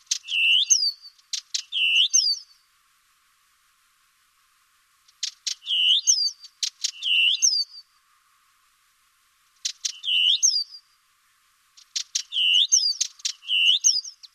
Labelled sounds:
Blyth's Reed Warbler (Acrocephalus dumetorum)
- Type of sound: song